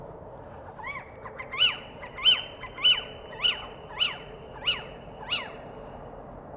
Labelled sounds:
Little Owl (Athene noctua)
- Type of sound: call
- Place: Mykolaiv, Mykolaivs'kyi district, L'vivs'ka oblast, Ukraine
- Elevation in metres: 280
- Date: 2022-11-13 18:00